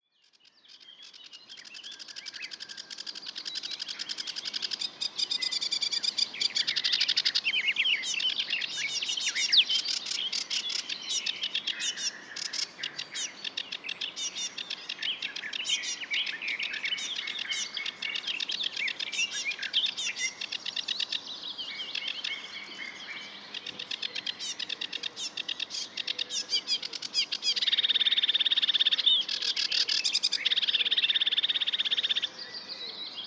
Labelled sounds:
Sedge Warbler (Acrocephalus schoenobaenus)
- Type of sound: song
- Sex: male
- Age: adult
- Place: Fysingen, Sigtuna Municipality, Stockholms län, Sweden
- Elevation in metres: 0
- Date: 2023-05-21 10:00